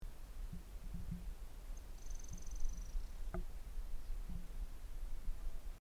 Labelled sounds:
White-browed Tit-Spinetail (Leptasthenura xenothorax)
- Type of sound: call
- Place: Abra Malaga (Polylepis woodland), Peru
- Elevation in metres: 4200
- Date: 2011-11-12 8:00
- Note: Low song, just for record